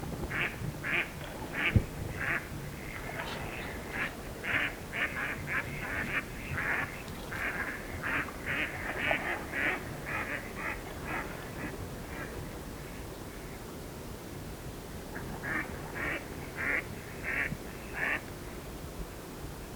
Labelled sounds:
Mallard (Anas platyrhynchos)
- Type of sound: call, flight call
- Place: Vascoveiro, Pinhel, Guarda, Portugal
- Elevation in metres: 600
- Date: 2021-01-13 16:30
- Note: Noise-reduction -5db Normalized -10db